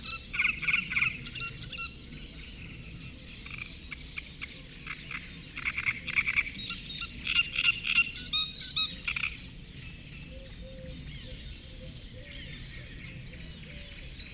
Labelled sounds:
Marsh Frog (Pelophylax ridibundus)
- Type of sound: advertisement call